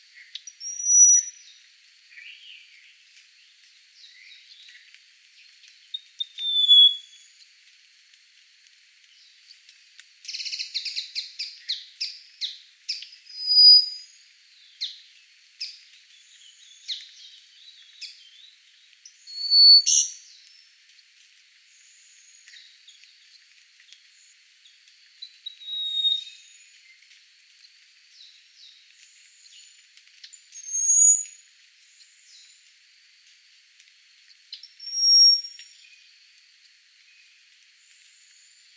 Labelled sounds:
Rufous-headed Tailorbird (Phyllergates heterolaemus)
- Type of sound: song
- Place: Mount Kitanglad Range Natural Park (near Malaybalay City), Bukidnon, Northern Mindanao, Philippines
- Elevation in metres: 1900
- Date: 2016-03-25 06:30